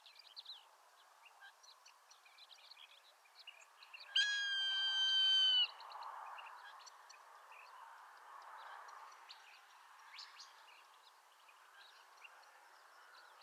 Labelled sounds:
Swainson's Hawk (Buteo swainsoni)
- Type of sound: call